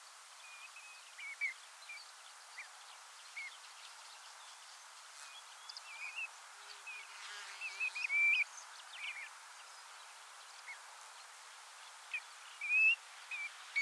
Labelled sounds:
European Golden Plover (Pluvialis apricaria)
- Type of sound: flight call
- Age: adult
- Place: Ireland (near Upper Rathduff), Cork, County Cork, Ireland
- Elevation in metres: 170
- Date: 2021-09-24 16:30